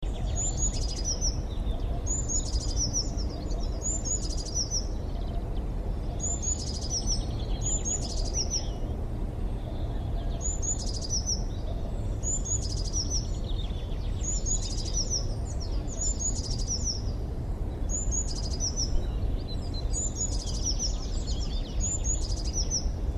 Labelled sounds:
Eurasian Blue Tit (Cyanistes caeruleus)
- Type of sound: call
- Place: Parque de Lazer do Castelinho (near Vila Nova de Cerveira), Vila Nova de Cerveira, Viana do Castelo, Portugal
- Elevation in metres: 0
- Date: 2018-04-21 09:12